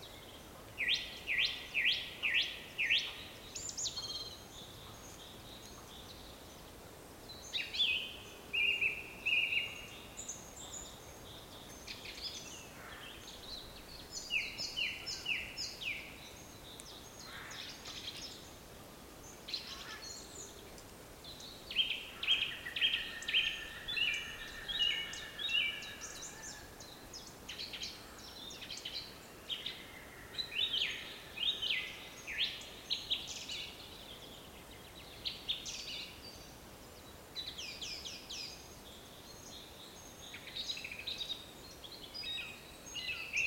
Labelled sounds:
Song Thrush (Turdus philomelos)
- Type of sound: song